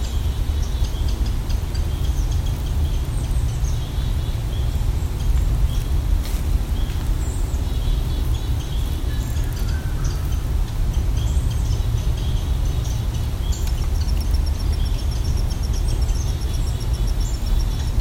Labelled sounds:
Winter Wren (Troglodytes hiemalis)
- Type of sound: call